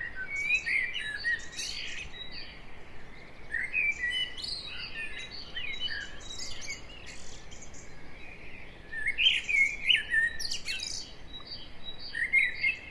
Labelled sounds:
Common Blackbird (Turdus merula)
- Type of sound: song